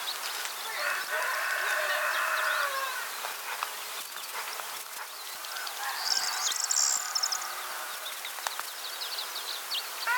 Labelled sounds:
Corn Bunting (Emberiza calandra)
- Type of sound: song